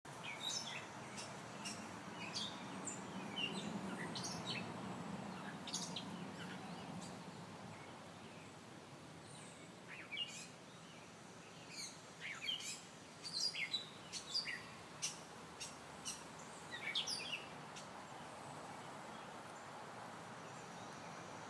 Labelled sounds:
Grey Catbird (Dumetella carolinensis)
- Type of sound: song
- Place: Yorktown (near Yorktown Heights), Westchester County, New York, United States
- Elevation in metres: 130
- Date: 2014-07-21 18:30